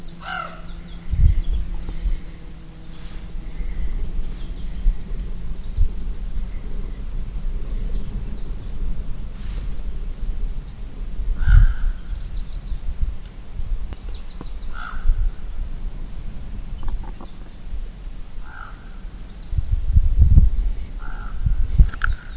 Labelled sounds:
White-necked Raven (Corvus albicollis)
- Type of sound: call
- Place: Graaff-Reinet, Eastern Cape, South Africa
- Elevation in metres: 1400
- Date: 2016-08-16 12:30